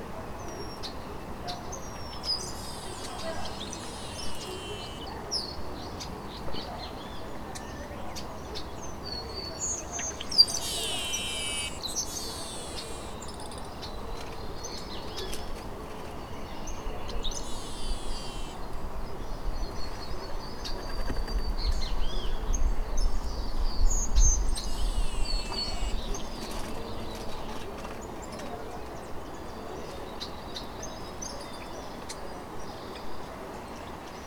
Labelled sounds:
Chestnut-capped Blackbird (Chrysomus ruficapillus)